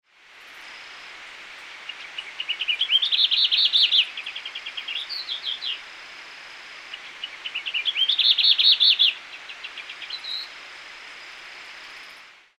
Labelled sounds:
Two-banded Warbler (Myiothlypis bivittata)
- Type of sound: song
- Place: Cock-of-the-Rock Lodge, San Pedro, Pilcopata Road, Dpto. Cusco, Peru
- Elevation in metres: 1400
- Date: 2016-12-24